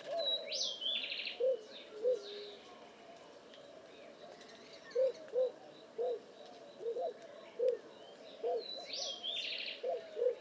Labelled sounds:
Russet-crowned Motmot (Momotus mexicanus)